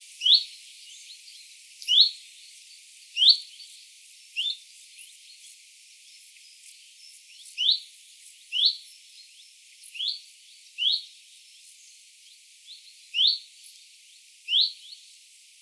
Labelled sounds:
Common Chiffchaff (Phylloscopus collybita)
- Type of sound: call
- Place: Augsburg, Lech km 47, 0--km 50, 4, Germany
- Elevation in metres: 500
- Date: 2013-08-24 08:00
- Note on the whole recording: in mixed forest - riverside